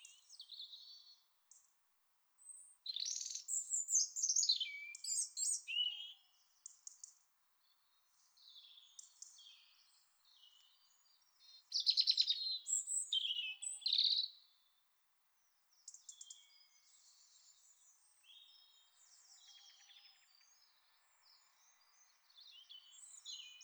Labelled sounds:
European Robin (Erithacus rubecula)
- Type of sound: song
- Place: F44 - LA-CHAPELLE-SUR-ERDRE, center, France
- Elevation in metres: 30
- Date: 2024-01-06 07:29